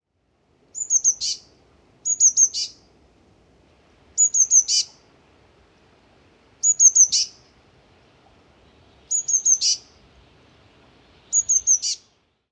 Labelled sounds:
Eurasian Blue Tit (Cyanistes caeruleus)
- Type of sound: call
- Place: Bådahällan, Umeå Municipality, Västerbotten County, Sweden
- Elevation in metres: 0
- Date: 2023-02-11 09:00
- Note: SNR 47dB (ISO/ITU)